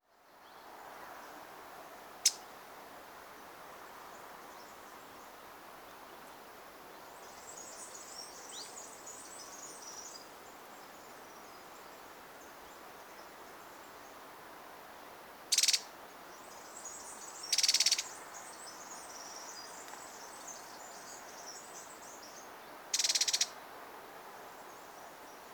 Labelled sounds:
Eurasian Wren (Troglodytes troglodytes)
- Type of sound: call
- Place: Parque Natural de L'Albufera de Valencia --Devesa de l'Albufera, Spain
- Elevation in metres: 0
- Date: 2021-02-28 18:29